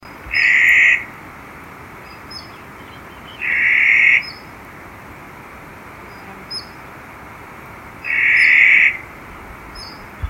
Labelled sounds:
Clark's Nutcracker (Nucifraga columbiana)
- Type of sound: call
- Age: adult
- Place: McCall, Idaho County, Idaho, United States
- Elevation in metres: 2200
- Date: 2021-07-03 06:30
- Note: Beautiful alpine habitat. Up on a hillside above a marsh/ephemeral lake. As many mosquitoes as the heart could desire. Noise reduced and amplified with Audacity